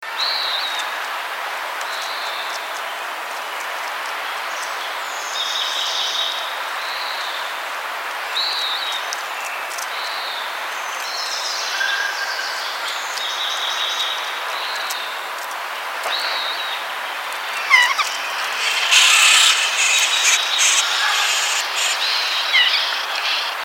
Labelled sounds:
White-breasted Nuthatch (Sitta carolinensis)
- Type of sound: begging call, call
- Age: adult, nestling
- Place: Kelley Point Park, North Portland, Multnomah County, Oregon, United States
- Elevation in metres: 10
- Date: 2019-06-02 14:07
- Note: Nestlings in nest cavity. Adult feeding